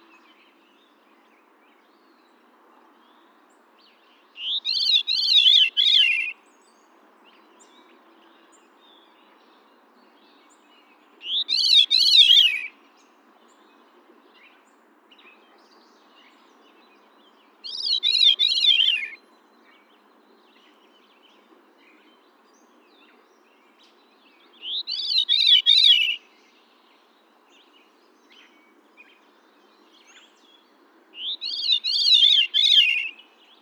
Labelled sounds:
Veery (Catharus fuscescens)